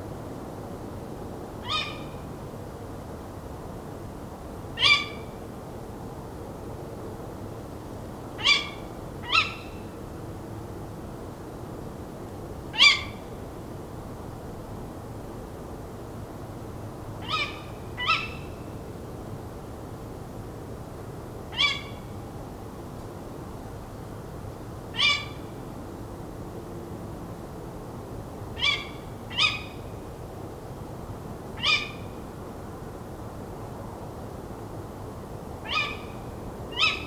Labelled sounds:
Tawny Owl (Strix aluco)
- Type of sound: call